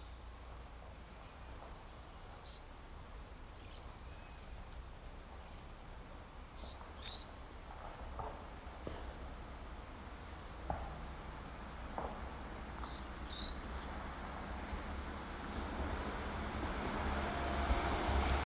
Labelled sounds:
Black-capped Pygmy Tyrant (Myiornis atricapillus)
- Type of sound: song